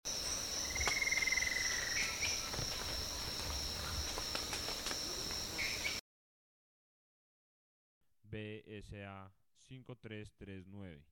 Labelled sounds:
Spot-backed Antwren (Herpsilochmus dorsimaculatus)
- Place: PNN Chiribiquete, cunaré- Amú, Colombia
- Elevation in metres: 350
- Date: 2001-01-02